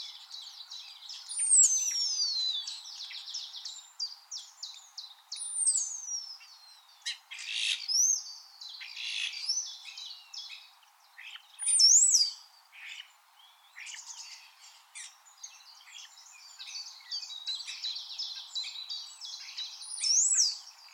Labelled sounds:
Common Starling (Sturnus vulgaris)